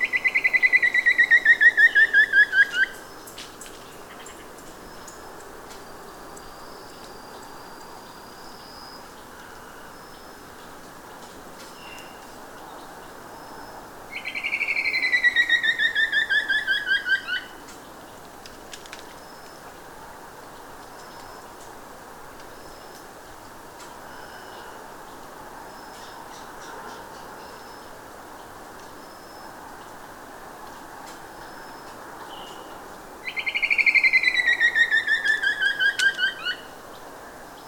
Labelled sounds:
Ivory-billed Woodcreeper (Xiphorhynchus flavigaster)
- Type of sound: song